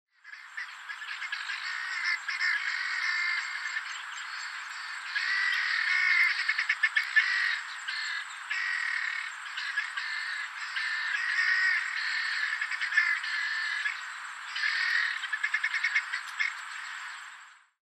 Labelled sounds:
Helmeted Guineafowl (Numida meleagris)
- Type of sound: call
- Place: Gibe gorge area, Ethiopia
- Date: 2015-12-19 16:00